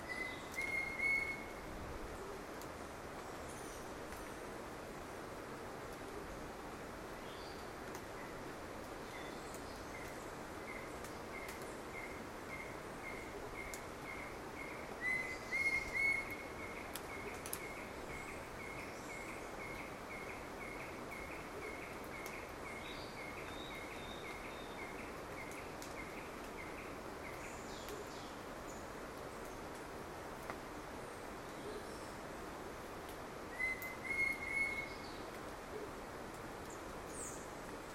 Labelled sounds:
White-bellied Antpitta (Grallaria hypoleuca)
- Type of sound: song